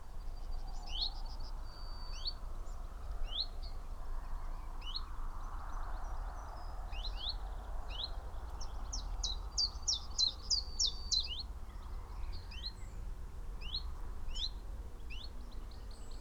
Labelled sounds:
Common Chiffchaff (Phylloscopus collybita)